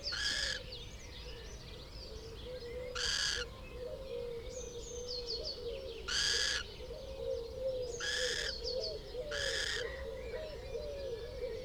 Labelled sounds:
Little Owl (Athene noctua)
- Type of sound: call